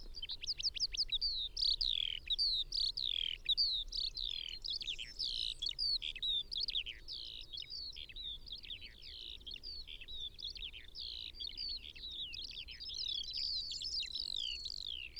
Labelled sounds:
Eurasian Skylark (Alauda arvensis)
- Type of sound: song
- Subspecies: arvensis
- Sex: male
- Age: adult
- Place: Ryedale District (near West Lutton), North Yorkshire, England, United Kingdom
- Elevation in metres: 120
- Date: 2023-06-28 07:03